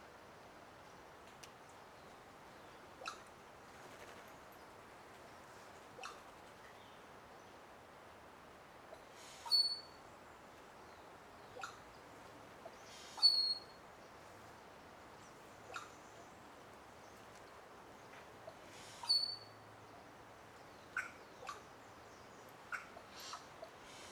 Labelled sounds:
Red-bellied Grackle (Hypopyrrhus pyrohypogaster)
- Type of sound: song